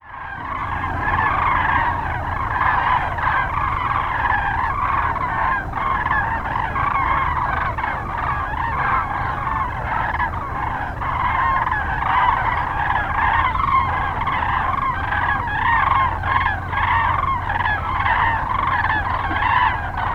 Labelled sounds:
Common Crane (Grus grus)
- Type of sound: flight call
- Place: Büllingen Airfield (near Büllingen), Liège, Wallonie, Belgium
- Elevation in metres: 650
- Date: 2021-11-10 17:40